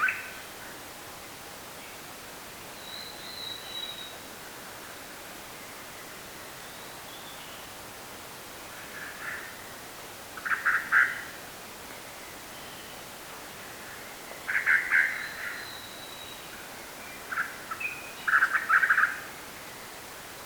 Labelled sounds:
Little Greenbul (Eurillas virens)
- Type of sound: song